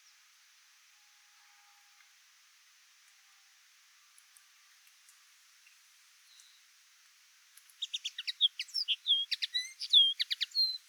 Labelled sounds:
Common Linnet (Linaria cannabina)
- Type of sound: song